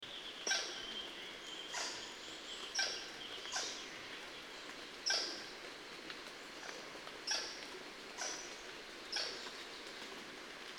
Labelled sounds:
Blue Coua (Coua caerulea)
- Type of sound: call
- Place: Toamasina Province; Andasibe-Mantadia National Park, Mantadia, Madagascar
- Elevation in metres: 950
- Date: 2015-10-27 12:53